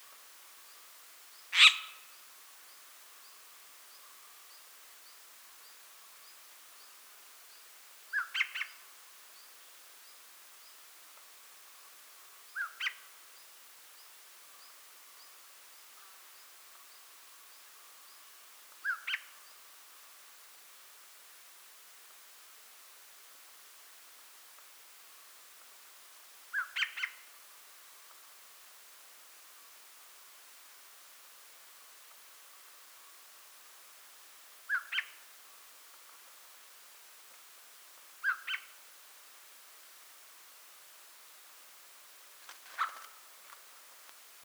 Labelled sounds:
Siberian Jay (Perisoreus infaustus)
- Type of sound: call